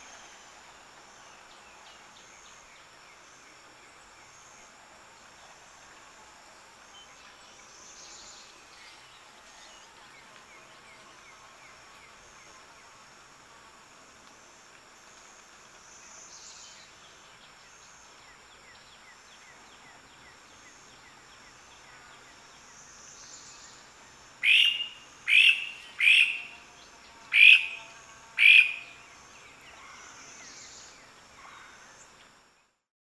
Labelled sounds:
Great Crested Flycatcher (Myiarchus crinitus)
- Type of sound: call